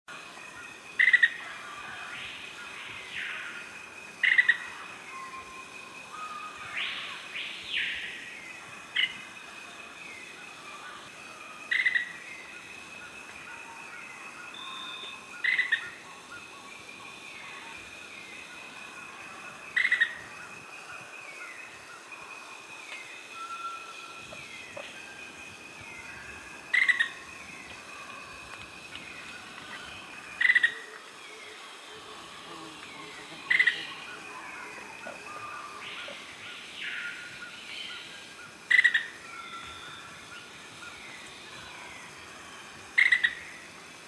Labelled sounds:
Flammulated Bamboo Tyrant (Hemitriccus flammulatus)
- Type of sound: call, song
- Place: Parque Estadual Chandless, Santa Rosa do Purus, Acre, Brazil
- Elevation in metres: 250
- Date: 2008-08-04 07:40
- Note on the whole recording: DCB 624-6A, natural and after play-back, wing sounds at 0:50, 1:06, 1:21 and 1:31